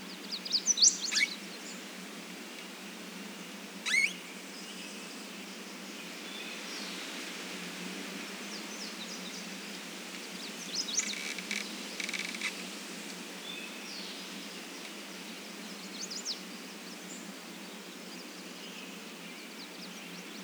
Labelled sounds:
Chestnut-sided Warbler (Setophaga pensylvanica)
- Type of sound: song